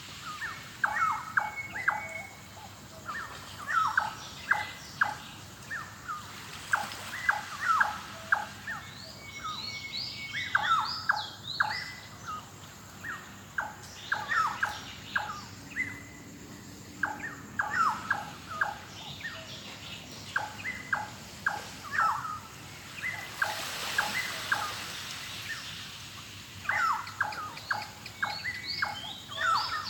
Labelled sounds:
Large-tailed Nightjar (Caprimulgus macrurus)
- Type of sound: call
- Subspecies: schlegelii
- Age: adult
- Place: Nightcliff, Darwin Municipality, Northern Territory, Australia
- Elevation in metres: 10
- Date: 2022-02-18 06:11